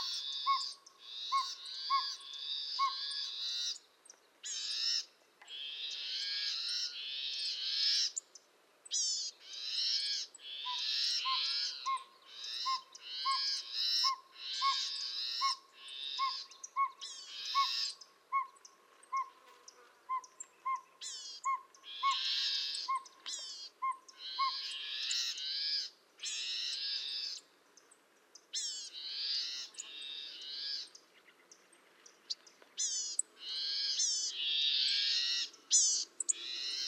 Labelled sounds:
Northern Pygmy Owl (Glaucidium californicum)